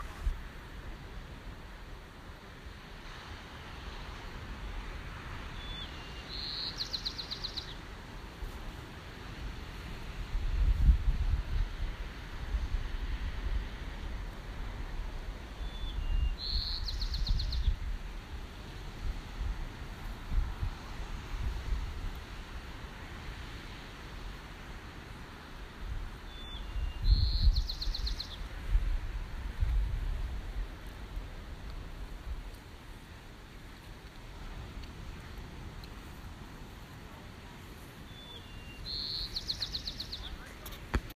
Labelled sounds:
White-crowned Sparrow (Zonotrichia leucophrys)
- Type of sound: song
- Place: Whitethorn, Mendocino County, California, United States
- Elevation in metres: 10
- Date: 2016-07-11 15:10